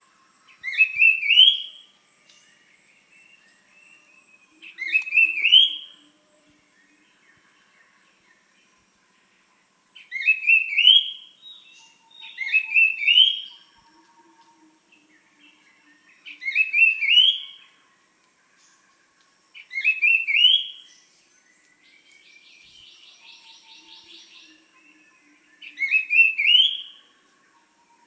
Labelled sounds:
White-chested Babbler (Pellorneum rostratum)
- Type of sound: song
- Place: Tuanan research station, Central Kalimantan, Borneo, Indonesia
- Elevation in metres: 2
- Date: 2009-12-06